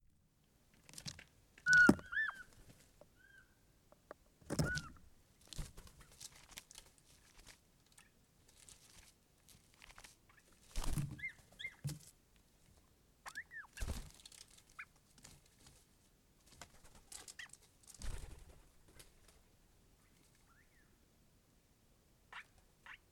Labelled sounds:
Siberian Jay (Perisoreus infaustus)
- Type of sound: call
- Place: Stor-Bränntjärnmyran, Vindeln Municipality, Västerbottens län, Sweden
- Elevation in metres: 220
- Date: 2020-11-11 12:00
- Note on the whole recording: Excerpt from unattended three day recording session at a feeding site in old-growth coniferous forest. Interactions among birds (most likely a family group) during search for food